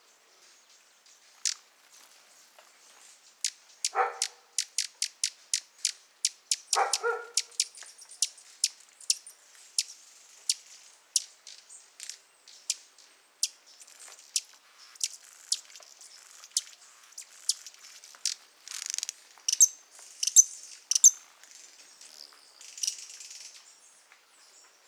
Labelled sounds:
Lesser Violetear (Colibri cyanotus)
- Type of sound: call, flight call
- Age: adult
- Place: Rogitama, Cundinamarca, Colombia
- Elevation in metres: 2500
- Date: 2023-03-12 05:54